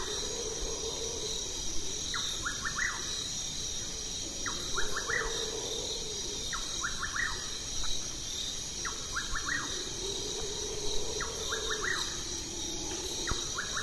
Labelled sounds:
Rufous Nightjar (Antrostomus rufus)
- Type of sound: song